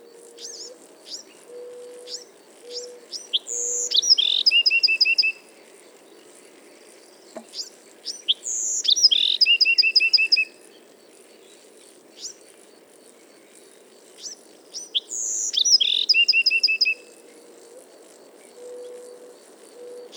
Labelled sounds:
Bewick's Wren (Thryomanes bewickii)